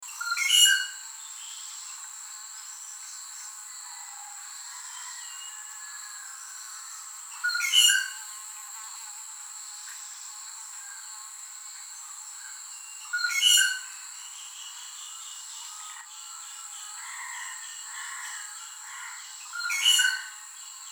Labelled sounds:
Rufous Treepie (Dendrocitta vagabunda)
- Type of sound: call, song
- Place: Aldona, North Goa, Goa, India
- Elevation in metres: 0
- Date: 2012-09-20 09:05